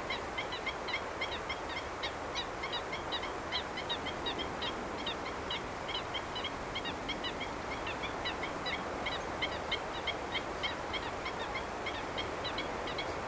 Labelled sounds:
Black-winged Stilt (Himantopus himantopus)
- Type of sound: nocturnal flight call